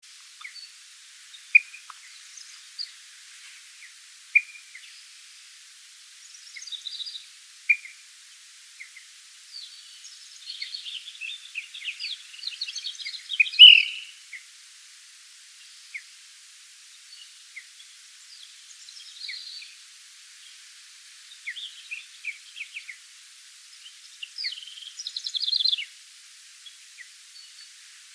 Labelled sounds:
Ash-throated Flycatcher (Myiarchus cinerascens)
- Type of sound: call, song
- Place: Geneva, Jefferson County, Oregon, United States
- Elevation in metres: 850
- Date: 2018-06-09 10:31
- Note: Recording amplified. Noise reduction. High pass filter